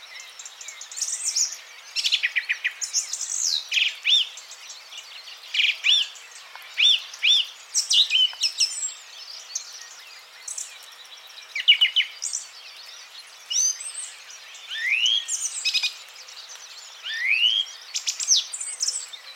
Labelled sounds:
Song Thrush (Turdus philomelos)
- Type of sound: song